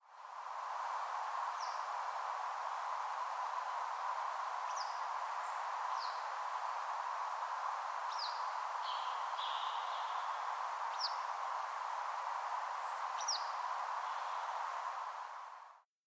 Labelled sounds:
Western Yellow Wagtail (Motacilla flava)
- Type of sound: flight call
- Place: Stockholm, Stockholm Municipality, Stockholms län, Sweden
- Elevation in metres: 40
- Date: 2020-08-25 06:30